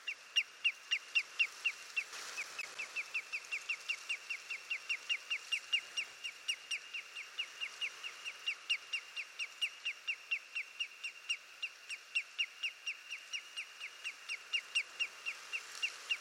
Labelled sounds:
Common Greenshank (Tringa nebularia)
- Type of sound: alarm call, call
- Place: Porsanger, Finnmark, Norway
- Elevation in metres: 340
- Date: 2015-07-11 09:00